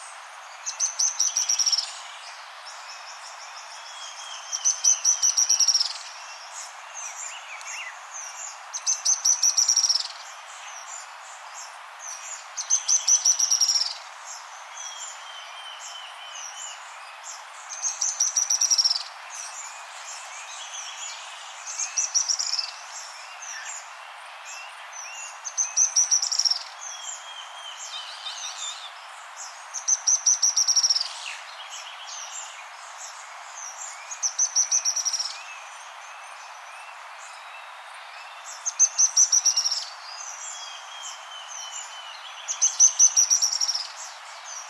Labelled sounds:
Pallid Spinetail (Cranioleuca pallida)
- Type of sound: song
- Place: Hotel Donati, Itatiaia NP, Rio de Janeiro state, Brazil
- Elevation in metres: 1000
- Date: 2016-08-29 06:00